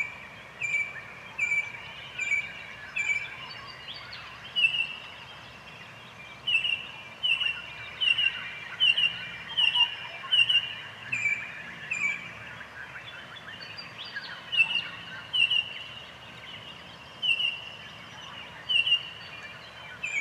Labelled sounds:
Noisy Miner (Manorina melanocephala)
- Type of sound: dawn song